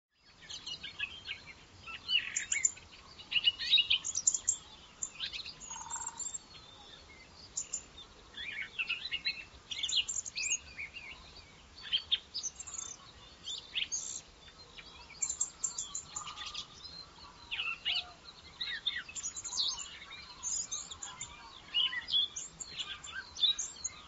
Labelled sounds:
Song Thrush (Turdus philomelos)
- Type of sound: subsong
- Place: Parey, Brandenburg, Germany
- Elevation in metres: 24
- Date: 2011-04-10 06:16